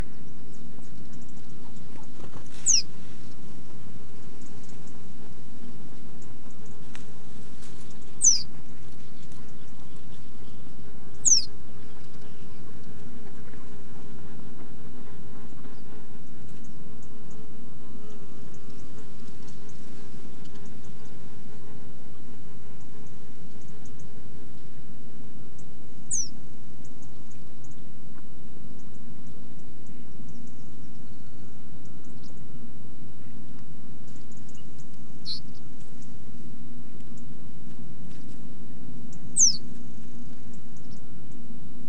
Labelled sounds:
Common Reed Bunting (Emberiza schoeniclus)
- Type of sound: flight call
- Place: Carne, Wexford, County Wexford, Ireland
- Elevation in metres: 0
- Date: 2022-08-28 07:00